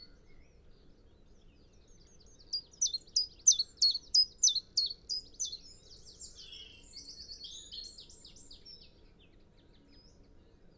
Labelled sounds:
Common Chiffchaff (Phylloscopus collybita)
- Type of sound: song
- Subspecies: collybita
- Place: Ryedale District (near West Lutton), North Yorkshire, England, United Kingdom
- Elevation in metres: 110
- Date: 2024-04-10 06:07